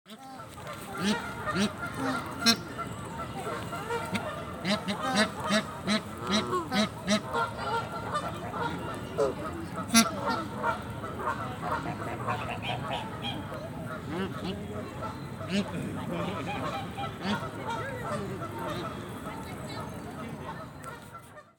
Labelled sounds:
Bar-headed Goose (Anser indicus)
- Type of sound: call, duet
- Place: Mérignac, Gironde, Nouvelle-Aquitaine, France
- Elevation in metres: 20
- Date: 2021-02-20 17:00